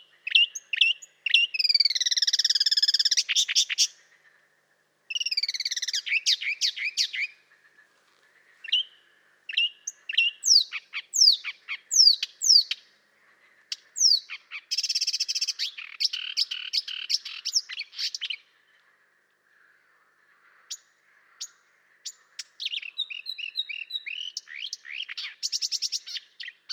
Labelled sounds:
Marsh Warbler (Acrocephalus palustris)
- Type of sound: song